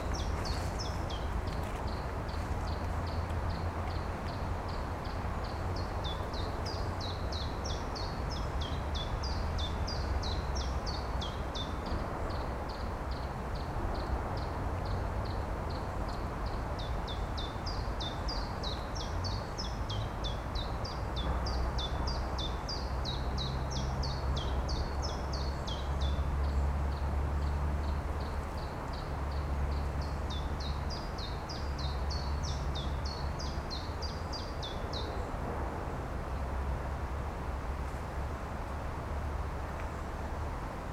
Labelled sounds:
Common Chiffchaff (Phylloscopus collybita)
- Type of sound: song